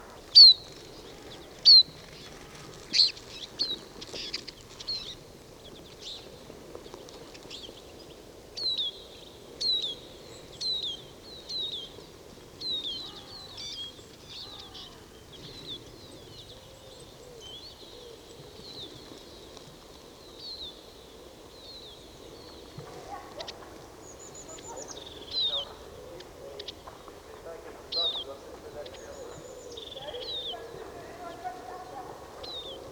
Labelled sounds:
Eurasian Siskin (Spinus spinus)
- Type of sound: call, flight call
- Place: Saint-Léger-en-Yvelines, Yvelines, Île-de-France, France
- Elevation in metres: 130
- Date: 2021-01-10 08:00